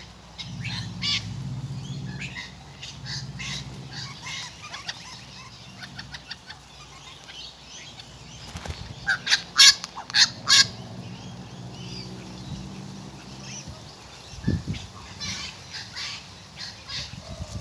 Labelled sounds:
Little Wattlebird (Anthochaera chrysoptera)
- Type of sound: song